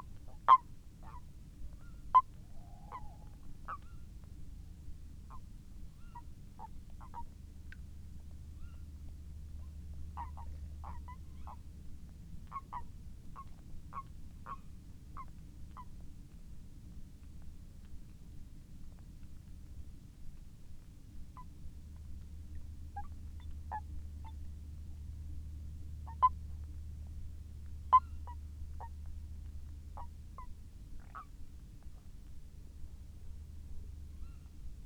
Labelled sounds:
Common Toad (Bufo bufo)
- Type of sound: advertisement call